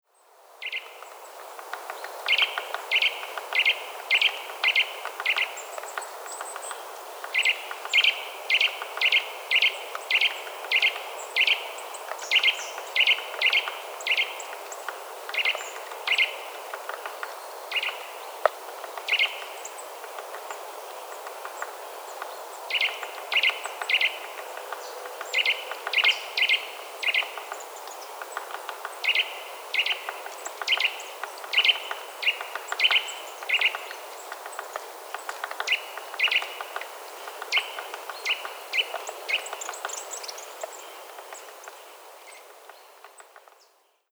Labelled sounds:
Eurasian Nuthatch (Sitta europaea)
- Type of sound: call
- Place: Naturpark Stromberg-Heuchelberg, Baden-Württemberg, Germany
- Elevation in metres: 380
- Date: 2015-01-18
- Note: Calling from treetops in mixed forest. Late morning